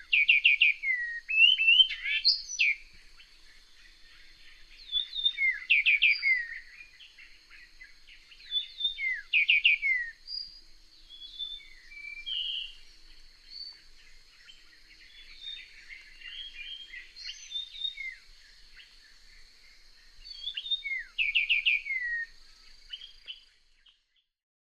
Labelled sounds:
Mountain Yellow Warbler (Iduna similis)
- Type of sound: song